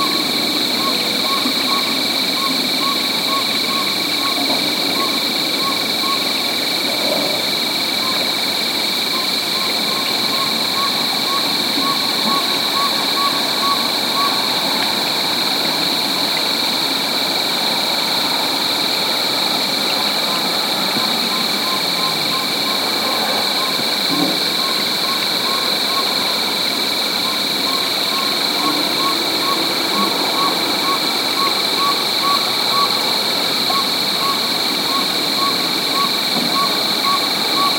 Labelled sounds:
Northern Saw-whet Owl (Aegolius acadicus)
- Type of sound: song